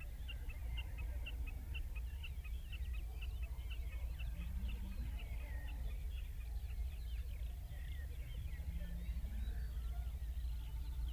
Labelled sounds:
Black Grouse (Lyrurus tetrix)